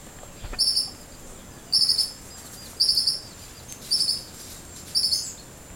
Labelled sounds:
Tropical Kingbird (Tyrannus melancholicus)
- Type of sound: song
- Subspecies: melancholicus
- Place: Anapoima, Cundinamarca, Colombia
- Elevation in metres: 700
- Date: 2013-08-19 09:47